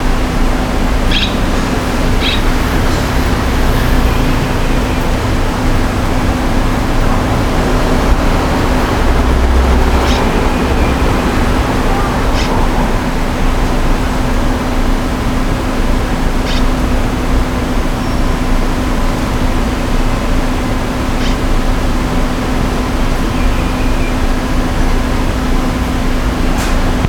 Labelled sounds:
Striated Swallow (Cecropis striolata)
- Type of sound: begging call, call
- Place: Dazhi (near Taipei), Taipei City, Taiwan
- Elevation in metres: 0
- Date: 2023-07-29 17:06